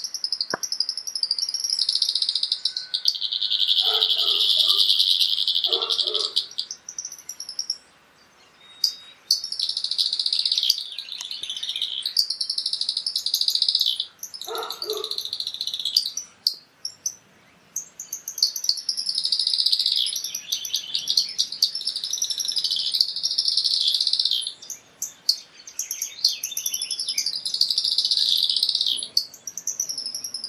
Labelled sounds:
Fork-tailed Flycatcher (Tyrannus savana)
- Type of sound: song